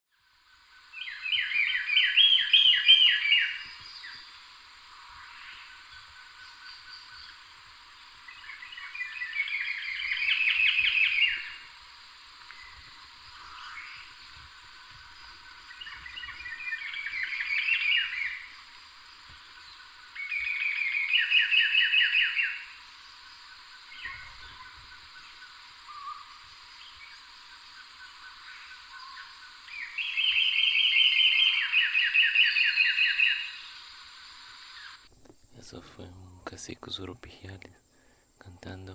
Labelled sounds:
Scarlet-rumped Cacique (Cacicus microrhynchus)
- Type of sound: call, song
- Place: Pipeline Road, Panama
- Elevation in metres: 70
- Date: 2013-08-09